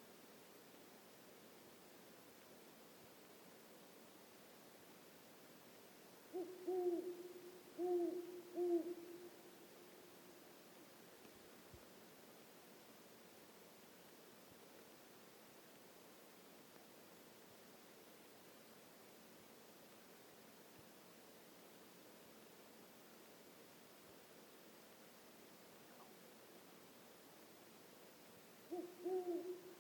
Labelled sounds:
Great Horned Owl (Bubo virginianus)
- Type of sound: song